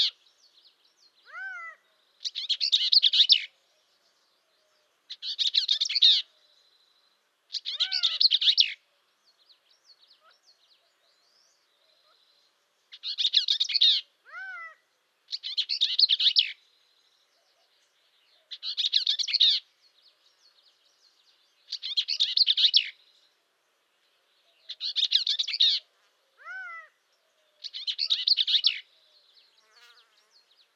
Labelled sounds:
Bell's Vireo (Vireo bellii)
- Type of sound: song